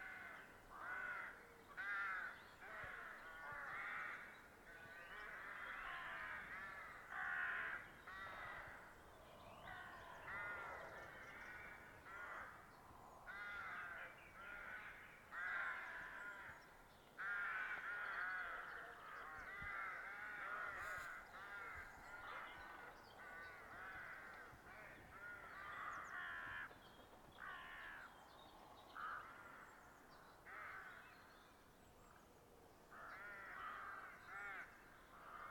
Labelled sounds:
Rook (Corvus frugilegus)
- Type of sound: call